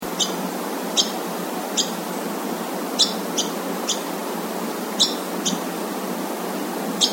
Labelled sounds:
Mottle-cheeked Tyrannulet (Phylloscartes ventralis)
- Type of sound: call
- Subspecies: angustirostris
- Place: Old rd Cochabamba - V. Tunari, Camp 3; Carrasco NP, Cochabamba, Bolivia
- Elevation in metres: 1500
- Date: 1996-07-16 6:46